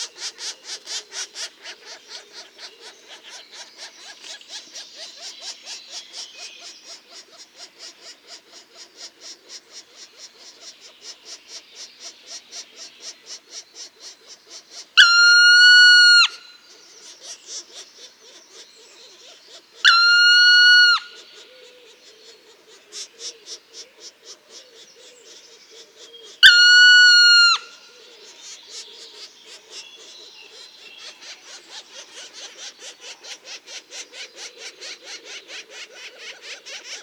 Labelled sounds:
Black Woodpecker (Dryocopus martius)